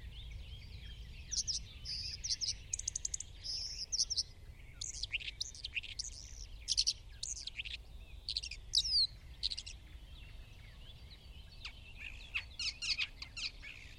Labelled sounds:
Red-backed Shrike (Lanius collurio)